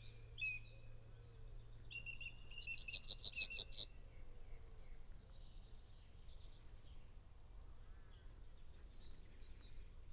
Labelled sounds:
Yellowhammer (Emberiza citrinella)
- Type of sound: song